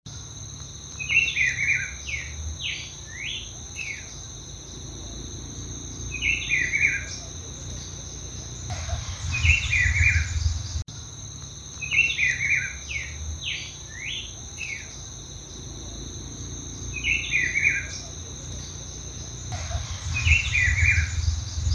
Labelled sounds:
Black-billed Peppershrike (Cyclarhis nigrirostris)
- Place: Laguna el Tabacal, La Vega, Cundinamarca, Colombia
- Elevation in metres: 1300
- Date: 2023-03-26 09:00
- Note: the recording was edited